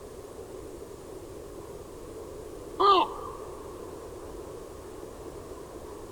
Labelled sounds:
Eurasian Bittern (Botaurus stellaris)
- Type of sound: flight call, nocturnal flight call
- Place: Tjele, Viborg Municipality, Central Denmark Region, Denmark
- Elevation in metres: 10
- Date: 2023-11-28 01:00